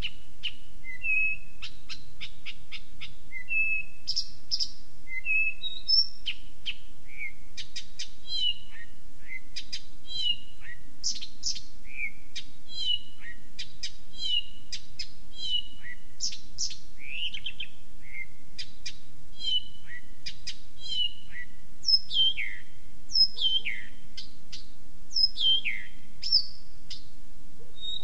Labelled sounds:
Blyth's Reed Warbler (Acrocephalus dumetorum)
- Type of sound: song